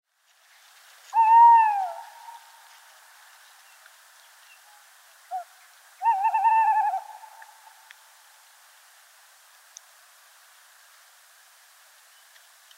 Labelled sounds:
Tawny Owl (Strix aluco)
- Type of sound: song
- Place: Lümanda vald, Saaremaa, Estonia
- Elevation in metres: 0
- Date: 2017-05-15 21:01